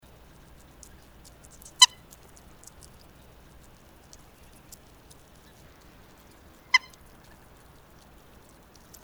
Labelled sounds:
Emperor Goose (Anser canagicus)
- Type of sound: call
- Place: Ocean Shores, Grays Harbor Co., Washington, United States
- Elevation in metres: 10
- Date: 2011-12-24 14:00
- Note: natural vocalization; calls from an out of range adult bird feeding on a golf course. The bird was part of a mixed goose flock and was mostly silent, only giving these calls when chased by a Cackling Goose